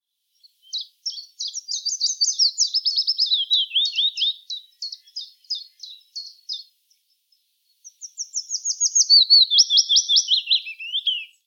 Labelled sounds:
Willow Warbler (Phylloscopus trochilus)
- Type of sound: song
- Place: Bunnik, Bunnik, Utrecht, Netherlands
- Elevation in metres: 0
- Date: 2019-04-06 16:59
- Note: Audio: Olympus LS-12 Edit: Audacity: Amplify, High-Pass Filter; Noise Reduction